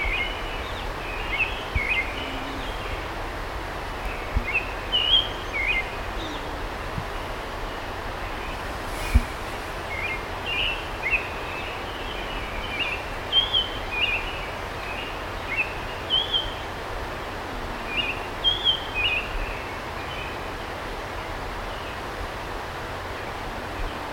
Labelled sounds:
Baltimore Oriole (Icterus galbula)
- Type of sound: song